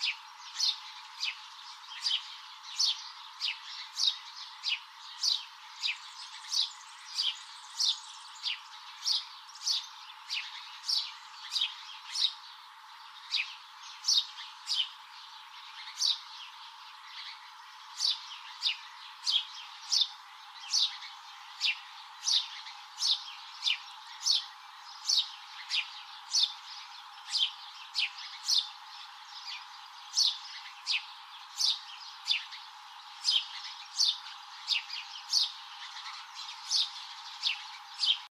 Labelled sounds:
House Sparrow (Passer domesticus)
- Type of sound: song